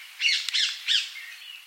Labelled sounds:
Rose-ringed Parakeet (Psittacula krameri)
- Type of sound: flight call
- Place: Honolulu Watershed Forest Reserve (near Honolulu), Honolulu County, Hawaii, United States
- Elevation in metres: 440
- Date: 2015-01-08 08:00